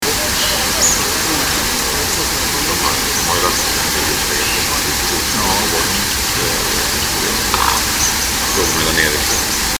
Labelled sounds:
European Rock Pipit (Anthus petrosus)
- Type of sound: flight call
- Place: Pumphusberget, Ågesta, Sweden
- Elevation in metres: 20
- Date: 2020-09-07 08:58